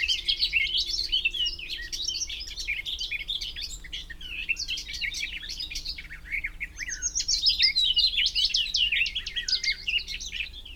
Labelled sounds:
Garden Warbler (Sylvia borin)
- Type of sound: song